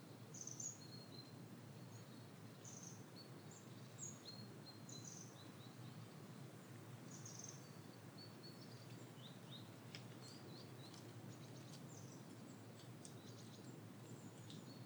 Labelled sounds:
Great Tit (Parus major)